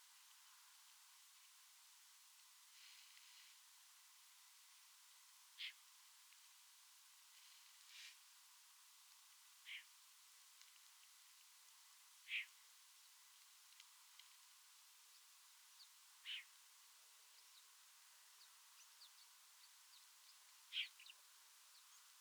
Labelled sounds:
Short-eared Owl (Asio flammeus)